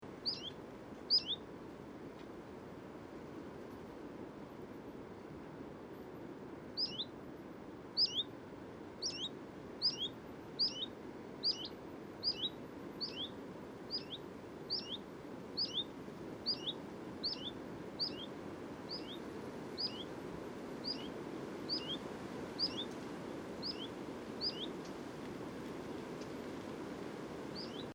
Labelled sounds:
Common Chiffchaff (Phylloscopus collybita)
- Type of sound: call
- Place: Murnauer Moos, Ramsach W Ähndl, near Murnau am Staffelsee, Garmisch-Partenkirchen, Oberbayern, Bayern, Germany
- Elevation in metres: 600
- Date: 2017-04-22 08:00
- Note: sweeoo caller, H1 bis